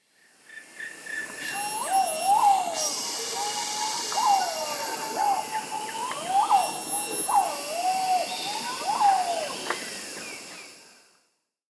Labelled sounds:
Thick-billed Green Pigeon (Treron curvirostra)
- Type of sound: song
- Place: Trail to Krung Ching Waterfall, Khao Luang National Park, Thailand
- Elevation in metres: 300
- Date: 2016-04-20 08:00